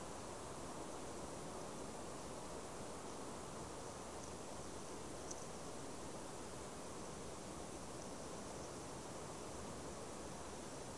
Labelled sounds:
Cetti's Warbler (Cettia cetti)
- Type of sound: song